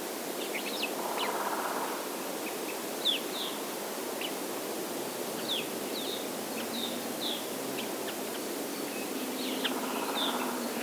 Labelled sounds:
Evening Grosbeak (Hesperiphona vespertina)